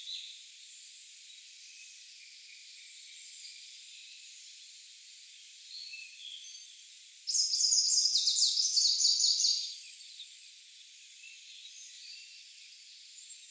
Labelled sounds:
Greenish Warbler (Phylloscopus trochiloides)
- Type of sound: song